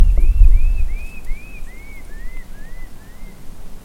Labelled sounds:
Rufous-browed Peppershrike (Cyclarhis gujanensis)
- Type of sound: call
- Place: Aparta Hotel el Oasis, Taganga, Santa Marta, Magdalena, Colombia
- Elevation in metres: 70
- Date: 2017-01-07 17:30
- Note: One individual heard foraging in a trunk on dry forest. Recording distance was 15 meters